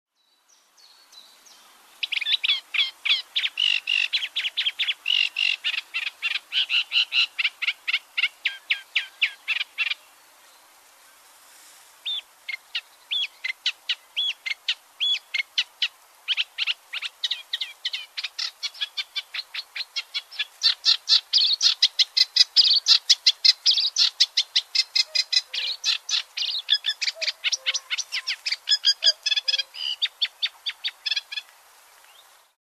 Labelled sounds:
Eurasian Reed Warbler (Acrocephalus scirpaceus)
- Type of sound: song
- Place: Laarne, East Flanders, Flemish Region, Belgium
- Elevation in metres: 10
- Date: 2010-05-14 16:00
- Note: Locatie: Kalkense Meersen, molenmeers, rietboorden en sloten in hooiland